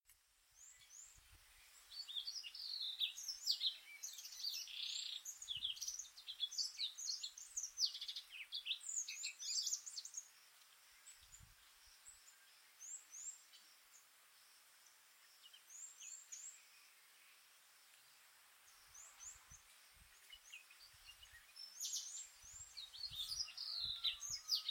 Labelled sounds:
Streaky Seedeater (Crithagra striolata)
- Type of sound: call, song
- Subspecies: striolata
- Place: Maruri, Nairobi, Kenya
- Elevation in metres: 1600
- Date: 2015-12-06 10:30
- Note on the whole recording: A single bird singing at first, then joined by a 2nd bird calling from same tree